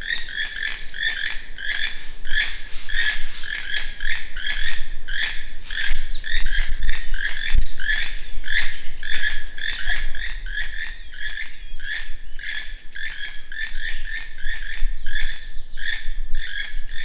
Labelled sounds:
Keel-billed Toucan (Ramphastos sulfuratus)
- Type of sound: song